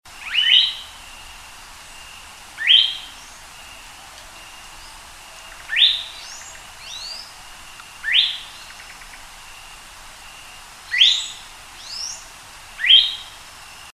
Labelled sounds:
Blue-backed Manakin (Chiroxiphia pareola)
- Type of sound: call
- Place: Ubajara, Ceara, Brazil
- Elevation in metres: 850
- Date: 2013-05-12 16:30
- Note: Voice type 1